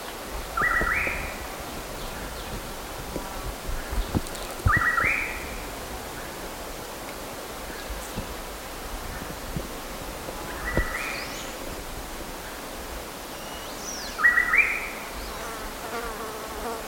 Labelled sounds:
Fülleborn's Boubou (Laniarius fuelleborni)
- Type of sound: call
- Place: Suni camp, Chita Forest, southern Udzungwa Scarp, Tanzania
- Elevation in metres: 1502
- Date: 2019-07-15 14:52